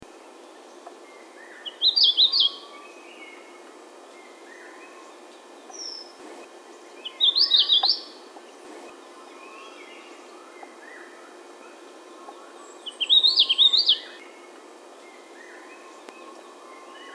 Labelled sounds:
Whistler's Warbler (Phylloscopus whistleri)
- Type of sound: song
- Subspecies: nemoralis
- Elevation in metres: 2400
- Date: 2013-04-09 07:46